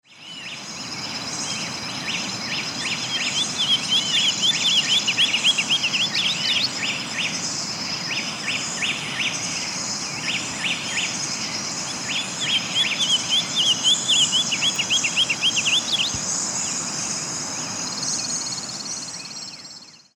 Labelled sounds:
Olive-crowned Yellowthroat (Geothlypis semiflava)
- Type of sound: song
- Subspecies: semiflava
- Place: El Oro: Daucay, Ecuador
- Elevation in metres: 600
- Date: 1993-04-19